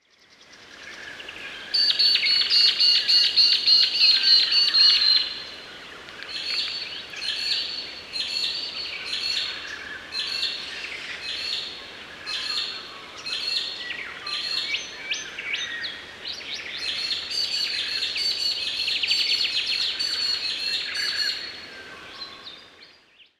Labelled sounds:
Magpie-lark (Grallina cyanoleuca)
- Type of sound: song
- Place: Chiltern Box-Ironbark National Park (near Chiltern), Victoria, Australia
- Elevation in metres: 240
- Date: 2013-09-22 08:30